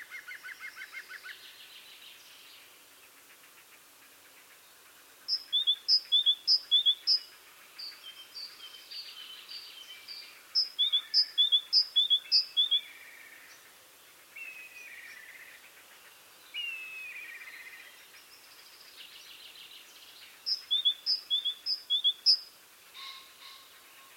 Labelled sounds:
Great Tit (Parus major)
- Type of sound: song